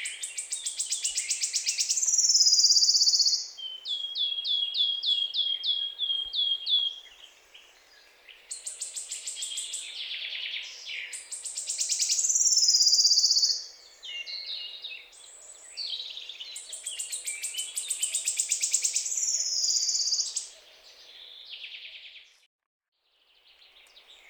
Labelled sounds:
Wood Warbler (Phylloscopus sibilatrix)
- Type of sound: song